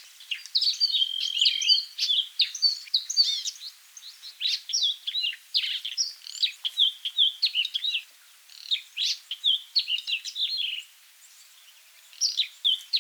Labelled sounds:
White-fronted Black Chat (Oenanthe albifrons)
- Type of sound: song